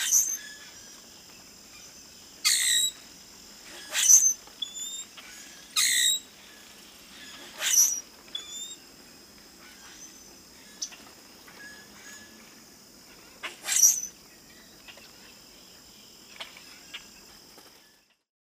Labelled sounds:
Common Grackle (Quiscalus quiscula)
- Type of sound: call